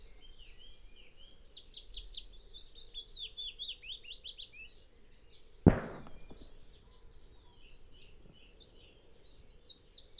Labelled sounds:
Willow Warbler (Phylloscopus trochilus)
- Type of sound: song
- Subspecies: trochilus
- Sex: male
- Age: adult
- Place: Ryedale District, (near West Lutton), North Yorkshire, England, United Kingdom
- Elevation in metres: 100
- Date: 2022-04-15 06:16